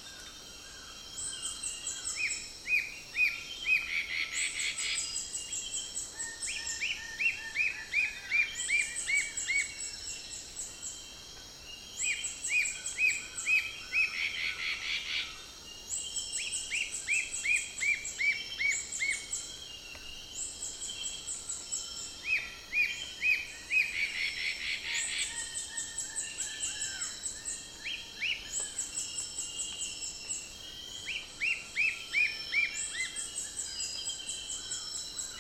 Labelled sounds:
Pearly Antshrike (Megastictus margaritatus)